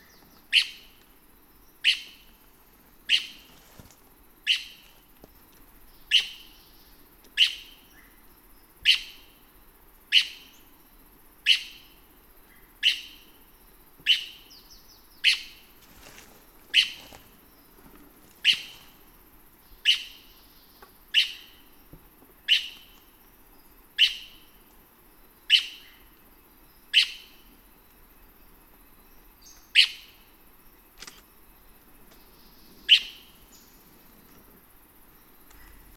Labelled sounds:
Pale-browed Treehunter (Cichlocolaptes leucophrus)
- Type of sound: call